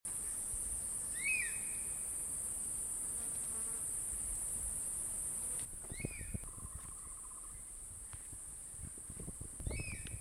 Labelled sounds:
Crested Serpent Eagle (Spilornis cheela)
- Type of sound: flight call
- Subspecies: bido
- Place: Bedugul, Tabanan, Bali, Indonesia
- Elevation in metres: 1400
- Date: 2015-09-26 10:00